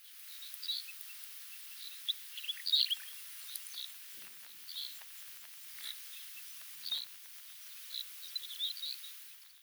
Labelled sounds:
Chestnut-backed Sparrow-Lark (Eremopterix leucotis)
- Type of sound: call
- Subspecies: melanocephalus
- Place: Kati, Koulikoro, Mali
- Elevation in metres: 550
- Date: 2018-10-28 10:30
- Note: At least two birds calling in flight